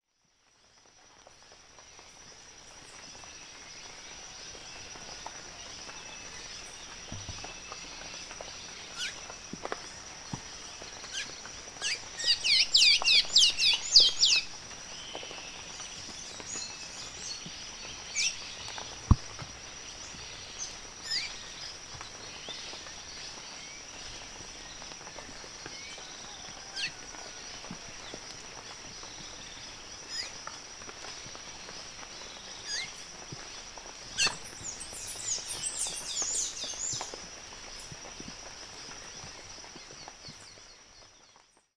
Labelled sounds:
Blue-grey Tanager (Thraupis episcopus)
- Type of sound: song
- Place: Hotel Tinamú Birding Nature Reserve, Colombia
- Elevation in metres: 1000
- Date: 2016-03-02 07:00
- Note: low canopy (3 m.)-open area-rainy morning